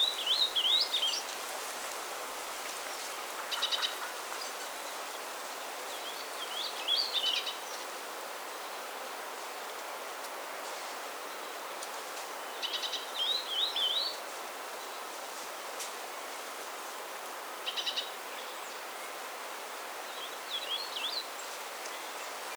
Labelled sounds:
Red-breasted Chat (Granatellus venustus)
- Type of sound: song